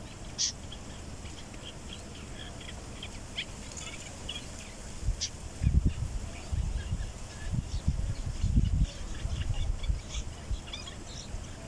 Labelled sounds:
Eurasian Reed Warbler (Acrocephalus scirpaceus)